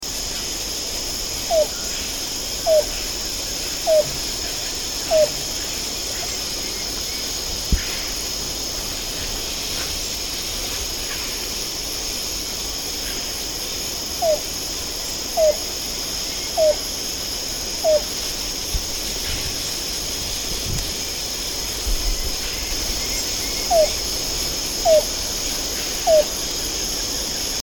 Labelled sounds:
Amazonian Antpitta (Hylopezus berlepschi)
- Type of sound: song
- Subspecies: yessupi
- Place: Amazonia Lodge, Alto Madre de Dios, Peru
- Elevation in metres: 500
- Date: 2008-09-17 16:50